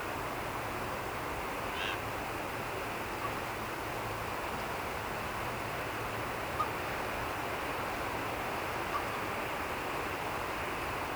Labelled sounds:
Slender-billed Gull (Chroicocephalus genei)